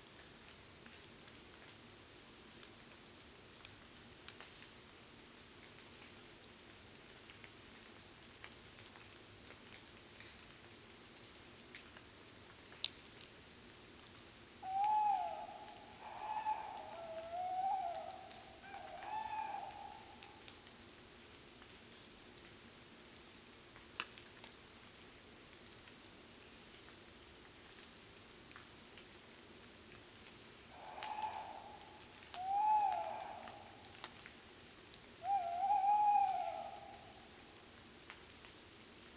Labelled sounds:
Tawny Owl (Strix aluco)